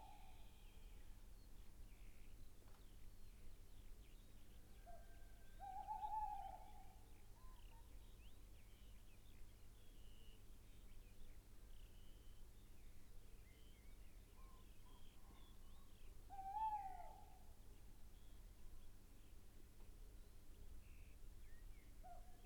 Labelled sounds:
Tawny Owl (Strix aluco)
- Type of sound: call